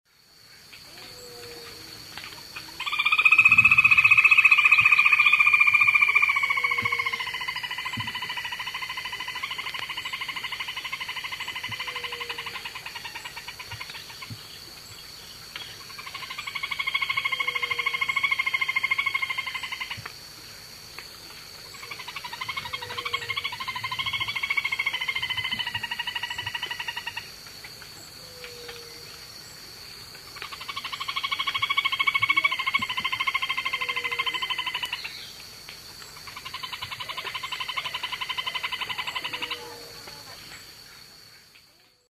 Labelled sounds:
Black-banded Crake (Laterallus fasciatus)
- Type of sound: song
- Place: Sucumbíos: 'Sacha Lodge', n bank Río Napo, Ecuador
- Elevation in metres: 220
- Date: 1995-01-10 08:20